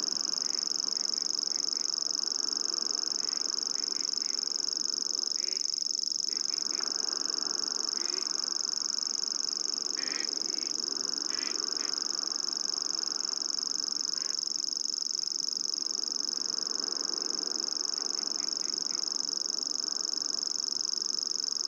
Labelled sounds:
Common Grasshopper Warbler (Locustella naevia)
- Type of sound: song